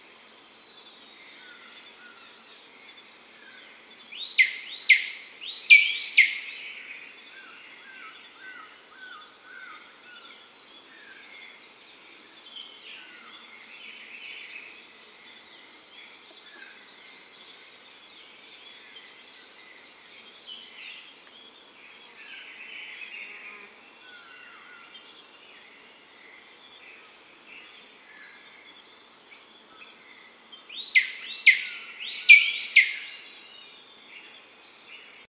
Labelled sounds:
Cinnamon-vented Piha (Lipaugus lanioides)
- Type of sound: song